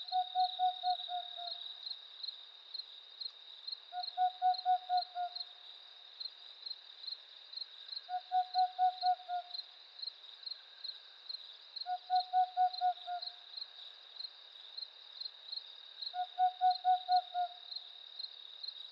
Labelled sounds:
Whiskered Screech Owl (Megascops trichopsis)
- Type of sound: song